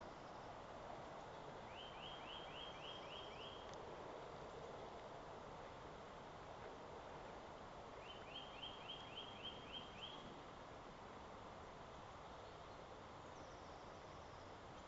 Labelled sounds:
Eurasian Nuthatch (Sitta europaea)
- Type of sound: song, tvi-tvi
- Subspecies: uralensis
- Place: Cheboksary, gorod Cheboksary, Chuvashia, Russian Federation
- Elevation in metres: 140
- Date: 2013-04-06 08:30